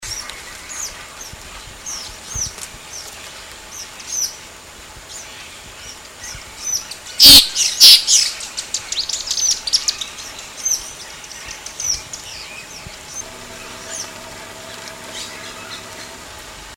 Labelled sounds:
Short-tailed Swift (Chaetura brachyura)
- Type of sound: flight call, song
- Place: Puerto Lopez, Meta, Colombia
- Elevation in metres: 170
- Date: 2013-03-02 07:30
- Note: No lo creía, Fue una observación increible de este furnarido en una zona muy distante de donde ha sido previamente registrado